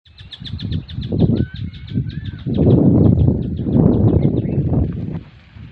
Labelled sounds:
Grey-headed Kingfisher (Halcyon leucocephala)
- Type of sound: call, flight call
- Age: adult
- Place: Mandegee farm, oloitoktok, Kenya
- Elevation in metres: 1500
- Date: 2020-09-29 10:02